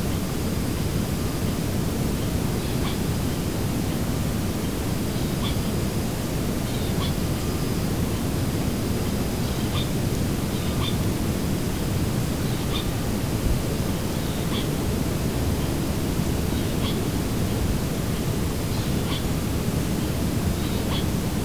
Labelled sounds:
King Vulture (Sarcoramphus papa)
- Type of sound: wing sounds